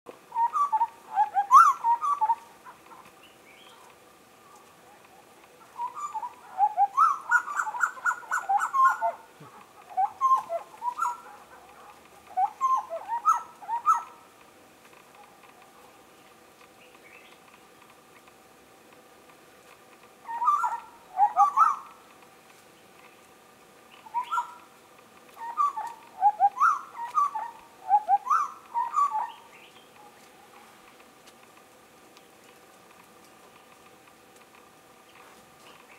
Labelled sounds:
Large Scimitar Babbler (Erythrogenys hypoleucos)
- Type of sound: song
- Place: Lung Sin waterhole, Kaeng Krachan, Phetchaburi, Thailand
- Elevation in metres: 150
- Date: 2018-01-06 16:00